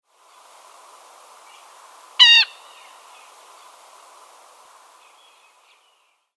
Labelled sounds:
Southern Lapwing (Vanellus chilensis)
- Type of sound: song
- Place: PN Lago Puelo, Chubut, Argentina